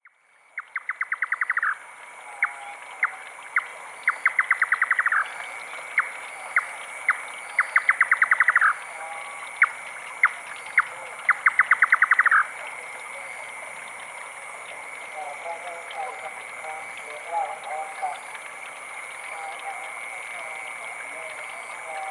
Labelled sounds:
Indian Nightjar (Caprimulgus asiaticus)
- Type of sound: song
- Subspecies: asiaticus
- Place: Laem Phak Bia Environmental Research Development Project, Petchaburi Province, Thailand
- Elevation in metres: 10
- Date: 2020-08-29 20:02
- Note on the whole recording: Three birds present but only one was singing. It may or may not be responding to playback from several minutes earlier. All birds were on the ground